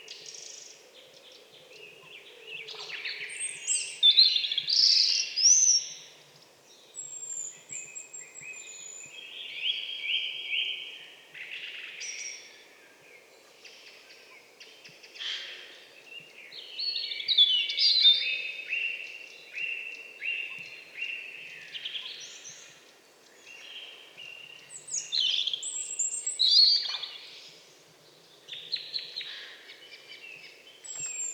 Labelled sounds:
Hazel Grouse (Tetrastes bonasia)
- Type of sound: song